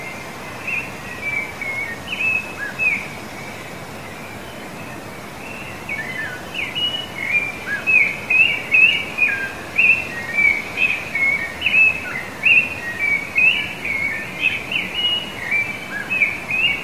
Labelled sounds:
Rufous-bellied Thrush (Turdus rufiventris)
- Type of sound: song
- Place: Porto Alegre, RS, Brazil
- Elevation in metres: 15
- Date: 2011-08-17 05:00
- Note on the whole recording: Probably the first song at season. Probably the same sp at XC87294, 22 days later